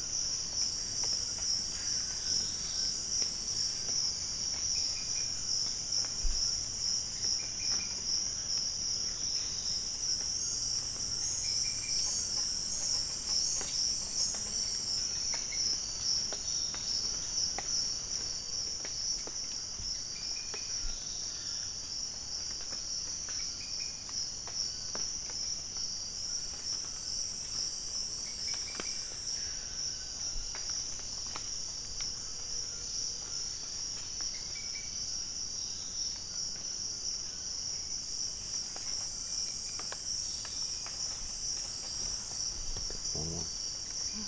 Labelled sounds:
Pelzeln's Tody-Tyrant (Hemitriccus inornatus)
- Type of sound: song